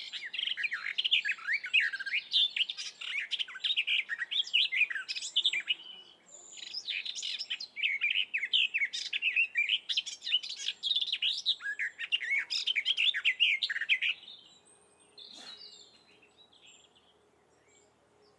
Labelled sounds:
Garden Warbler (Sylvia borin)
- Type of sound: song